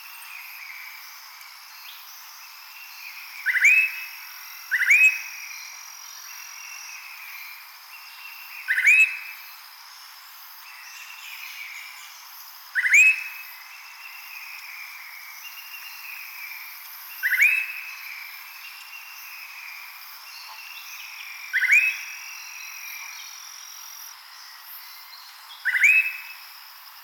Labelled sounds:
Fülleborn's Boubou (Laniarius fuelleborni)
- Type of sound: song